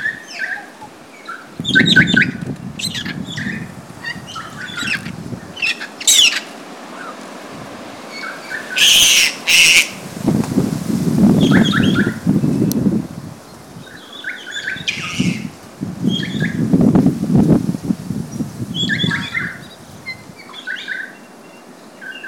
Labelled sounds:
New Zealand Kaka (Nestor meridionalis)